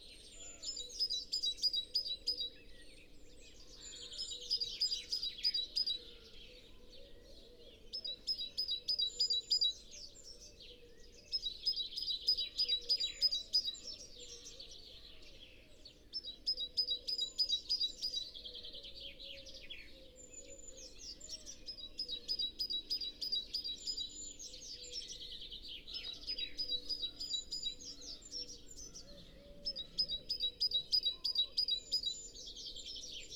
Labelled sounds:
Great Tit (Parus major)
- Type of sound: song